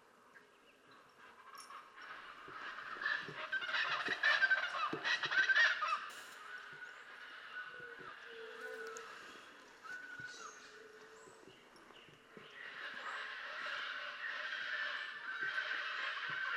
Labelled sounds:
Rufous-bellied Chachalaca (Ortalis wagleri)